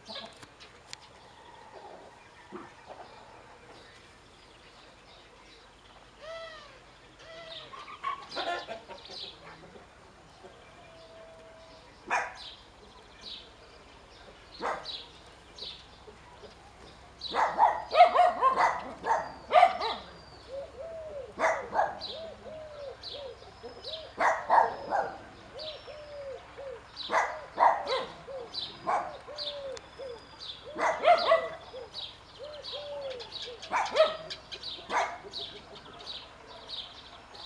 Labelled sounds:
Common Wood Pigeon (Columba palumbus)
- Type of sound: song